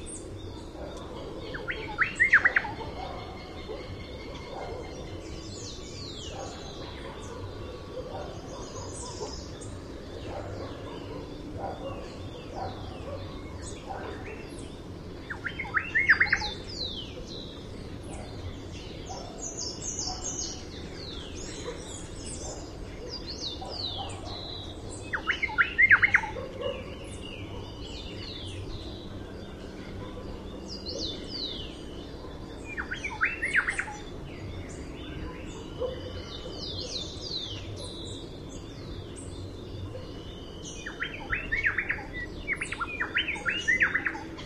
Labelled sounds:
Whiskered Wren (Pheugopedius mystacalis)
- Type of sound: song